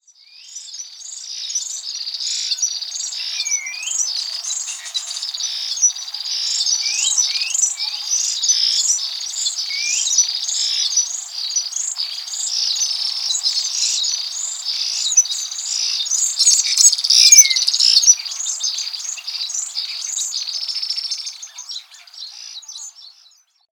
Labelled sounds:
Southern Red Bishop (Euplectes orix)
- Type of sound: call
- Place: City of Matlosana (near Klerksdorp), Southern DC, North West, South Africa
- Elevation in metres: 1300
- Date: 2021-02-21 15:30